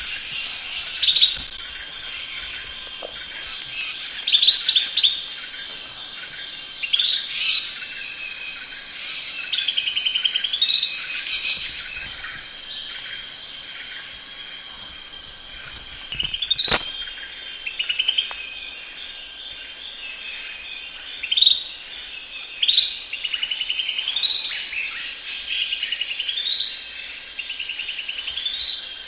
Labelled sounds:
Grey-bellied Bulbul (Ixodia cyaniventris)
- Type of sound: call, song
- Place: Rainforest Discovery Center, Forest Trail, Sepilok, Sandakan, Sabah, Malaysia
- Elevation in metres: 20
- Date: 2015-04-12 10:00